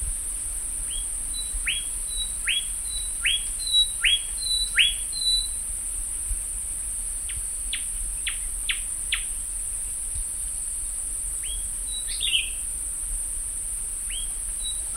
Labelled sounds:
Rusty-breasted Whistler (Pachycephala fulvotincta)
- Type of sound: song